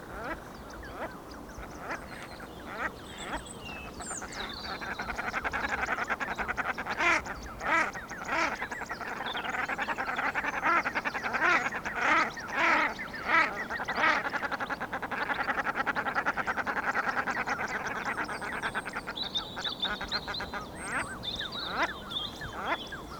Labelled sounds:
Common Shelduck (Tadorna tadorna)
- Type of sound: call